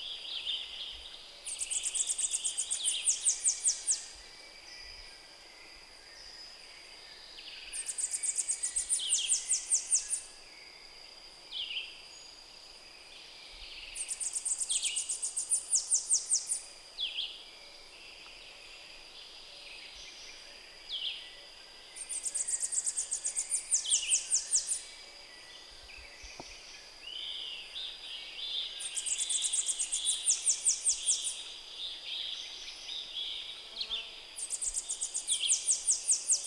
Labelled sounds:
Bananaquit (Coereba flaveola)
- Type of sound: song